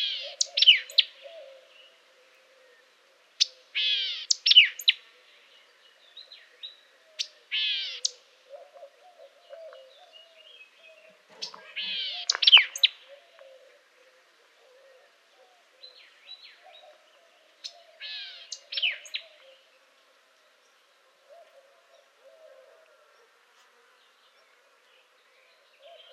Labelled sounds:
White-eyed Vireo (Vireo griseus)
- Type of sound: song